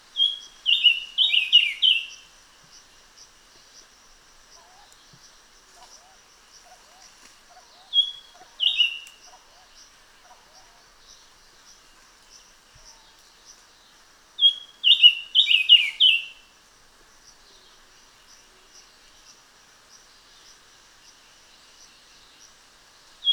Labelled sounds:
Rose-throated Tanager (Piranga roseogularis)
- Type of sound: song
- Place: Chemuyil predio el venado Tulum, Quintana Roo, Mexico
- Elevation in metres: 10
- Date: 2018-06-28 09:30
- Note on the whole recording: wildtronics mono amplyfied Tascam DR05 I